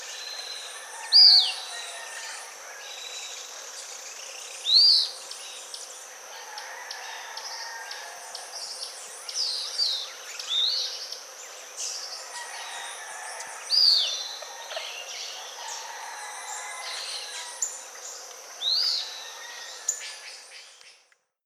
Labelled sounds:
Greenish Elaenia (Myiopagis viridicata)
- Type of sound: call
- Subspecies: pallens
- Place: Mana Dulce, Cundinamarca, Colombia
- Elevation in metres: 380
- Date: 2018-07-23 06:30